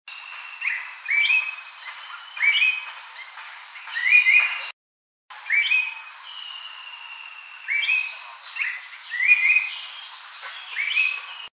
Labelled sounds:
Yellow-browed Bulbul (Acritillas indica)
- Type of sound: song
- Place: Sinharaja, Sri Lanka
- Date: 2000-03-05